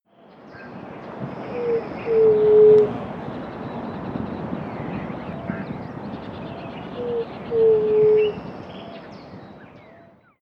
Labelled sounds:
White-tipped Dove (Leptotila verreauxi)
- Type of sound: song
- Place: Texas: Kinney County; 26.1 km NE Brackettville, Miguel Canyon, United States
- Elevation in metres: 415
- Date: 2015-05-08 07:00
- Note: sparse oak forest; Field Number: TX2015 JRS 28